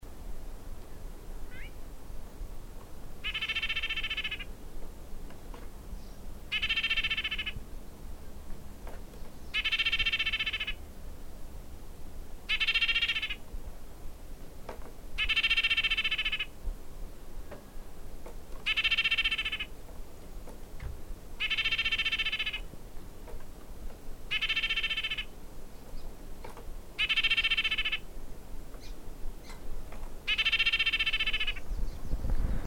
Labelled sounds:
Chinese White-browed Rosefinch (Carpodacus dubius)
- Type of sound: song
- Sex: male
- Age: adult
- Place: Balang Shan, Wolong, Sichuan, China
- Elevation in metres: 3600
- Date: 2022-07-06 07:00
- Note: the bird was singing to himself in the backmirror